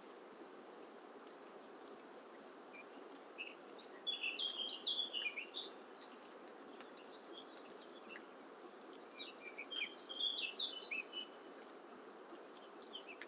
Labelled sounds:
Eurasian Blackcap (Sylvia atricapilla)
- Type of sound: song